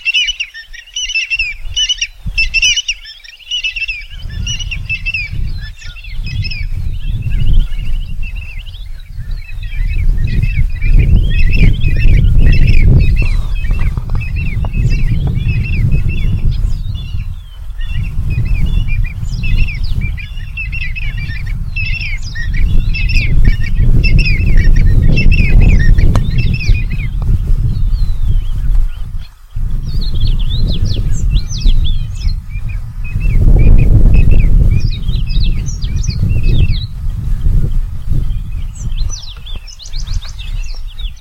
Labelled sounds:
Shelley's Francolin (Scleroptila shelleyi)
- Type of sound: call